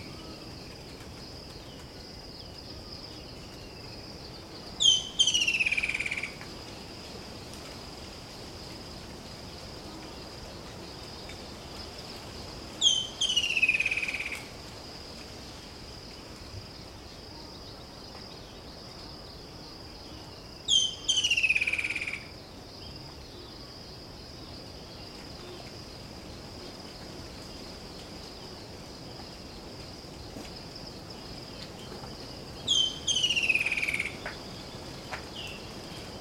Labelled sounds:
Woodland Kingfisher (Halcyon senegalensis)
- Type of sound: song